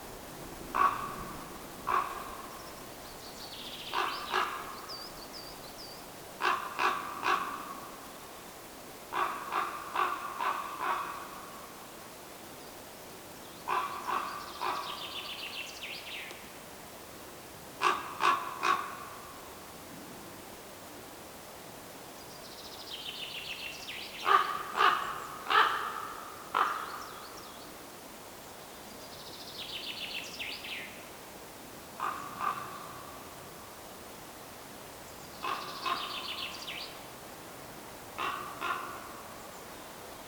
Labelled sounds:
Northern Raven (Corvus corax)